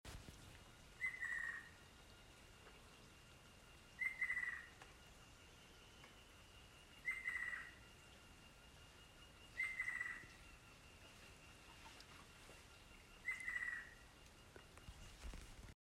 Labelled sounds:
Chami Antpitta (Grallaria alvarezi)
- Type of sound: song
- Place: Pueblo Rico, Risaralda, Colombia
- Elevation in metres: 2400
- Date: 2022-12-19 08:00
- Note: Split out as Grallaria alvarezi in some treatments